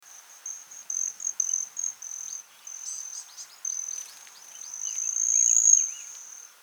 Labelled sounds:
Broad-tailed Hummingbird (Selasphorus platycercus)
- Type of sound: wing buzz
- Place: Gregory Canyon, Boulder Co., Colorado, United States
- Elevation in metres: 1700
- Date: 2014-06-05 11:19